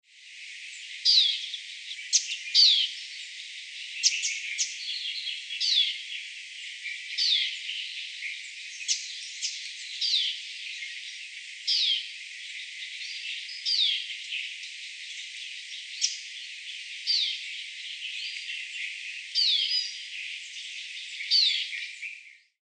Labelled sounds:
Green-headed Sunbird (Cyanomitra verticalis)
- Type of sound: call
- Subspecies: viridisplendens
- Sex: male
- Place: Gwassi Hills, Kenya
- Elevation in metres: 1850
- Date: 2014-11-04 09:30